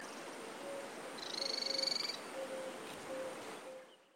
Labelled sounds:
Gabon Woodpecker (Dendropicos gabonensis)
- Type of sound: call
- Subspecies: gabonensis
- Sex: male
- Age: adult
- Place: Boléko, Lope, Ogooué-Ivindo, Gabon
- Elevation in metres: 120
- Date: 2024-02-09 16:30